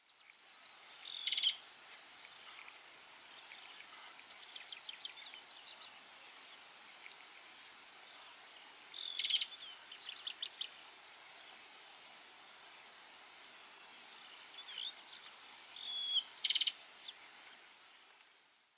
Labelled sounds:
Cambodian Tailorbird (Orthotomus chaktomuk)
- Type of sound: call
- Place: Phnom Penh, Russei Keo, Kandal, Cambodia
- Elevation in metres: 10
- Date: 2014-07-05 08:30